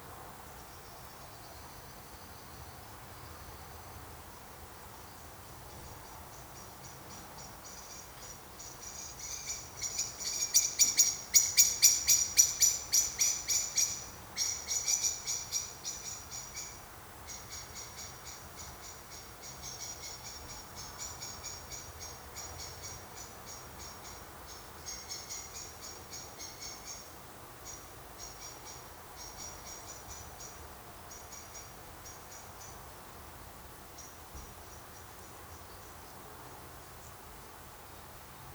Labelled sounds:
Common Blackbird (Turdus merula)
- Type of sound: call
- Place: Aichtal, Stuttgart, Baden-Württemberg, Germany
- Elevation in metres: 380
- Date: 2024-02-12 18:08